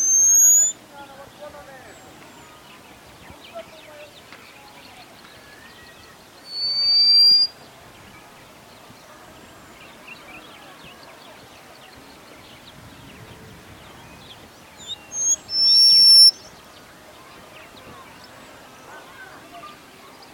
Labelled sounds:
Short-clawed Lark (Certhilauda chuana)
- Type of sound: call